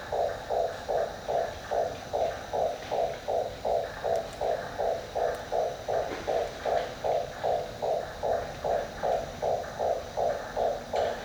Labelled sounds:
Large-tailed Nightjar (Caprimulgus macrurus)
- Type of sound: song